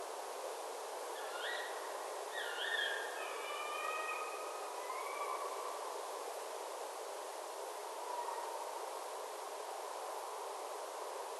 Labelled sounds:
Tawny Owl (Strix aluco)
- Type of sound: call
- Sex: female
- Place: Siebentischwald, Augsburg, Bavarian Swabia, Bavaria, Germany
- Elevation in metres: 500
- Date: 2014-09-10 23:00